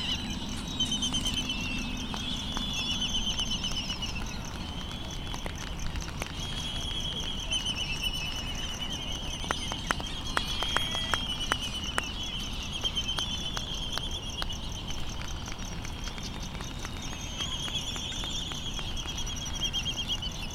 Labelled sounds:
Laysan Albatross (Phoebastria immutabilis)